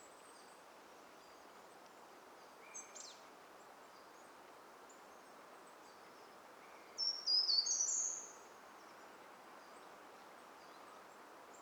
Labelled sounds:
Short-toed Treecreeper (Certhia brachydactyla)
- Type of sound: song